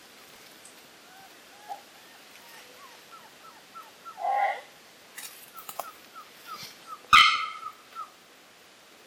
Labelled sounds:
Green-backed Trogon (Trogon viridis)
- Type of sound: call
- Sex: male
- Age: adult
- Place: Porto Franco, Maranhão Ecopousada Brasil, Brazil
- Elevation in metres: 280
- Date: 2022-12-07 10:11
- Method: in the hand